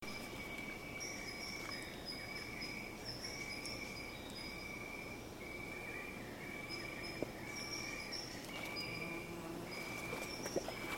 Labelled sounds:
White-crowned Tapaculo (Scytalopus atratus)
- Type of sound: song
- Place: Inspección de Mambita, Ubalá, Cundinamarca, Colombia
- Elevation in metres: 1100
- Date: 2015-10-10 06:30